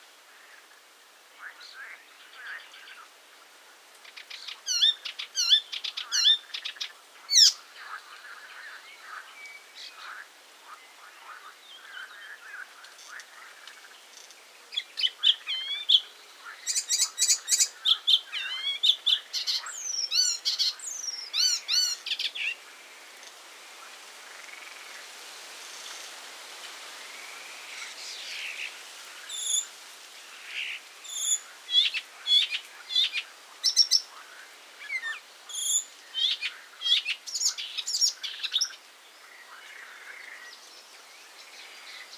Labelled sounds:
Icterine Warbler (Hippolais icterina)
- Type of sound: song